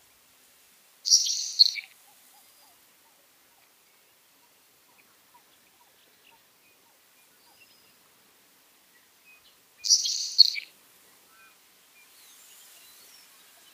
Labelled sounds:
Nelson's Sparrow (Ammospiza nelsoni)
- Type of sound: song